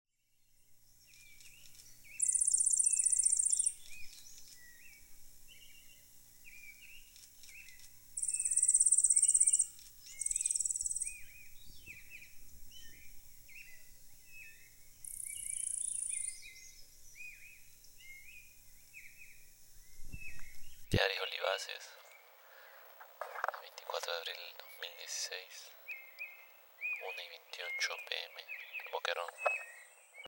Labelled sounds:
Yellow-faced Grassquit (Tiaris olivaceus)
- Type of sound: song
- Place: Parque El Boqueron, El Salvador
- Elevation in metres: 1800
- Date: 2016-04-24 13:30